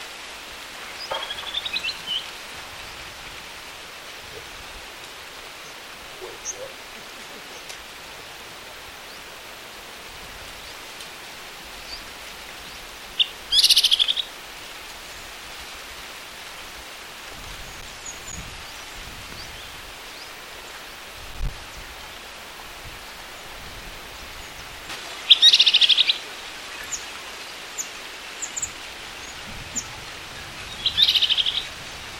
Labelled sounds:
Common Woodshrike (Tephrodornis pondicerianus)
- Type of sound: call, song
- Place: Tmat Boey, Preah Vihear Province, Cambodia
- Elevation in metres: 70
- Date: 2015-02-07 09:30